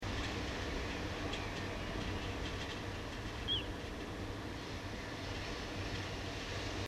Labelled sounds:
Little Ringed Plover (Charadrius dubius)
- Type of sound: call, flight call, nocturnal flight call
- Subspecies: curonicus
- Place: Premià de Mar, Spain
- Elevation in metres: 0
- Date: 2020-03-23 05:00